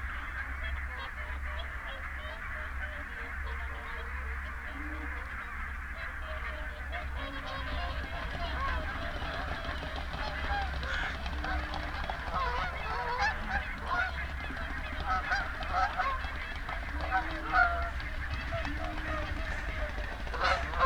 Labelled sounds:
Rook (Corvus frugilegus)